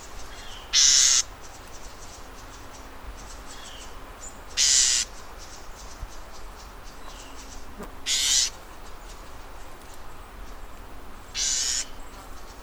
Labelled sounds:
House Wren (Troglodytes aedon)
- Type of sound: call